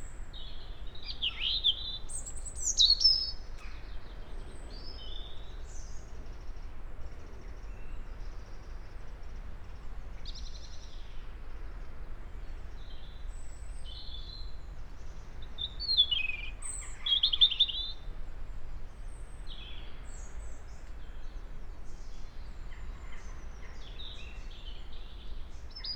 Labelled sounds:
European Robin (Erithacus rubecula)
- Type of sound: song